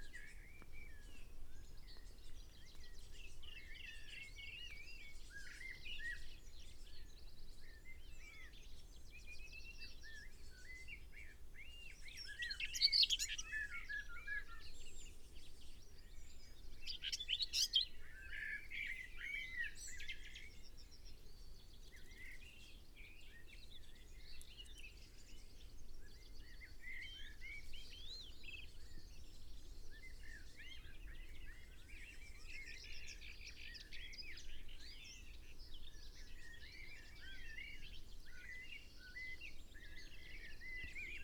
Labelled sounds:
Common Whitethroat (Curruca communis)
- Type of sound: song